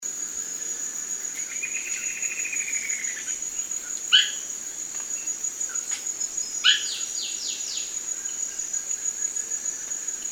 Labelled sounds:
Bahia Antwren (Herpsilochmus pileatus)
- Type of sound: song
- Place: Maraú, BA. Northern access road to town, Brazil
- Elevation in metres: 40
- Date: 2001-01-24 07:19
- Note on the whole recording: restinga forest